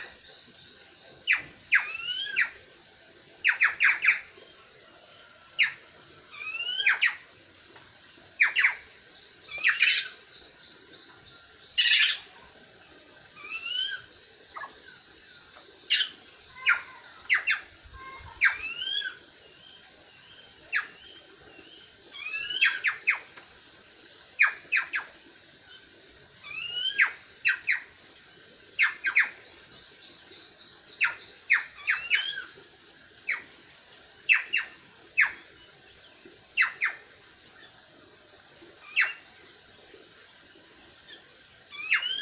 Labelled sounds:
Black-chested Jay (Cyanocorax affinis)